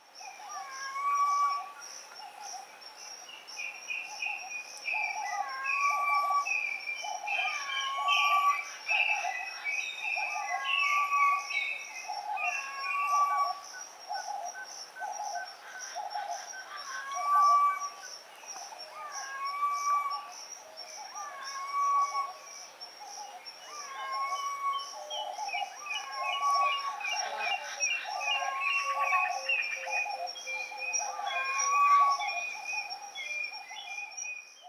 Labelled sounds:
Grey-headed Bushshrike (Malaconotus blanchoti)
- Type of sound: song
- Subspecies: blanchoti
- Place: Forêt de Sangako, Toubacouta, Senegal
- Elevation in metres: 20
- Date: 2019-12-25 08:30
- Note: Presumed pair